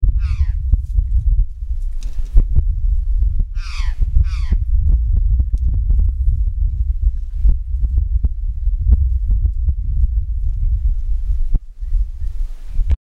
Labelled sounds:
Curl-crested Jay (Cyanocorax cristatellus)
- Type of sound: song
- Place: Israelândia, Israelândia, Goiás, Brazil
- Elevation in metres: 420
- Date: 2017-07-22 08:12
- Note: Between grassland/cerradão atop Pesque-Pague Pirarucu with Danilo Sousa